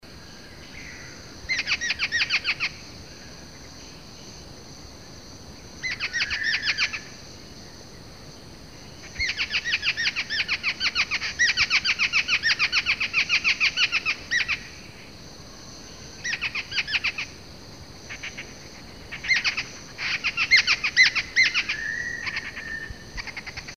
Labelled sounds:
Jungle Babbler (Argya striata)
- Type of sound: call
- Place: Atoli, Satara, Maharashtra, India
- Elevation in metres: 900
- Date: 2011-01-30 16:00
- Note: This was retiring group assembled at roosting place. They were communicating before retire at night roost